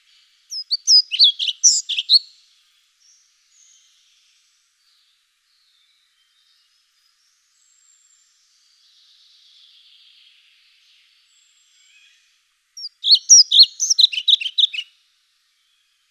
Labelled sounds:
European Pied Flycatcher (Ficedula hypoleuca)
- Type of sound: song